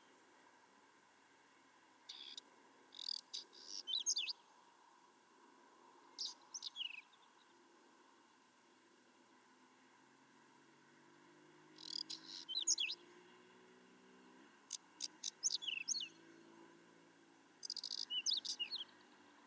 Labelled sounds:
Whinchat (Saxicola rubetra)
- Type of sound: song